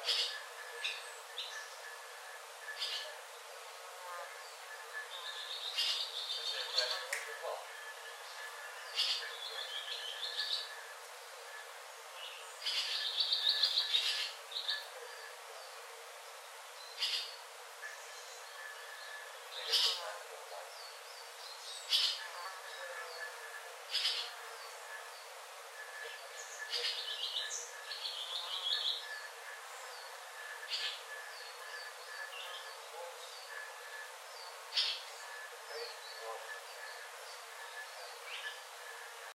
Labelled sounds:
Barn Swallow (Hirundo rustica)